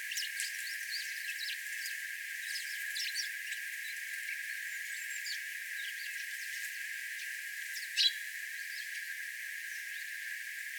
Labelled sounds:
Eurasian Tree Sparrow (Passer montanus)